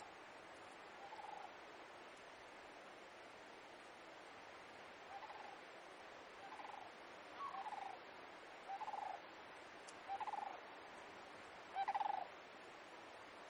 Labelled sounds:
Sandhill Crane (Antigone canadensis)
- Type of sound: call